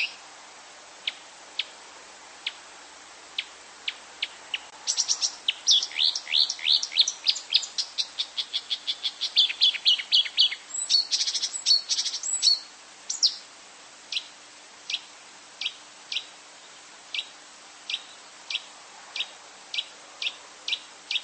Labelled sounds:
Marsh Warbler (Acrocephalus palustris)
- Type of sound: song